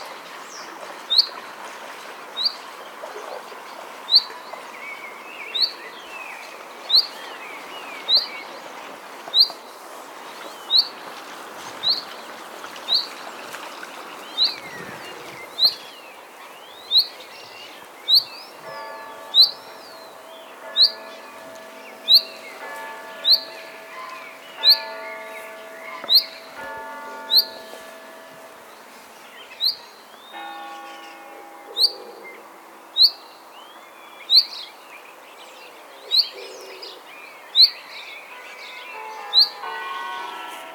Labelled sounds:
Common Chaffinch (Fringilla coelebs)
- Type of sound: call